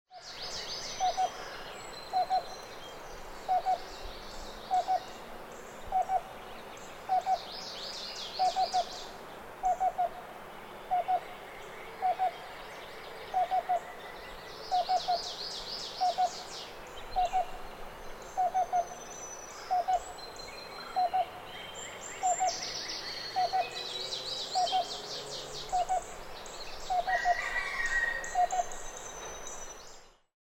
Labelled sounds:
Black-billed Cuckoo (Coccyzus erythropthalmus)
- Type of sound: song
- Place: Lower Moreland (near Bryn Athyn), Montgomery County, Pennsylvania, United States
- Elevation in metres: 50
- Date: 2015-05-09 06:25